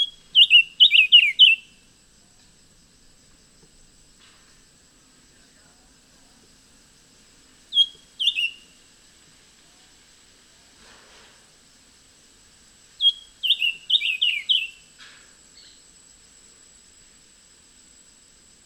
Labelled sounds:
Rose-throated Tanager (Piranga roseogularis)
- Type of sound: song